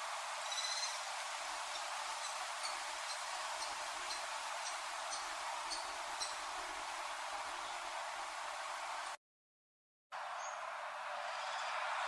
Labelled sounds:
Common Kestrel (Falco tinnunculus)